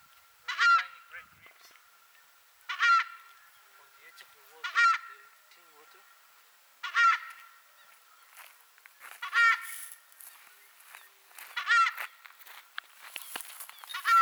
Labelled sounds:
Southern Screamer (Chauna torquata)
- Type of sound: call